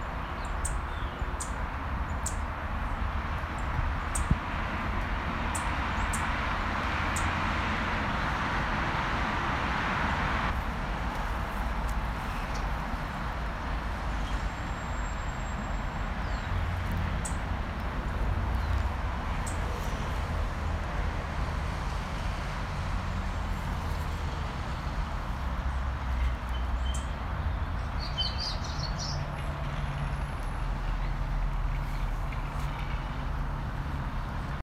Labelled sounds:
Townsend's Warbler (Setophaga townsendi)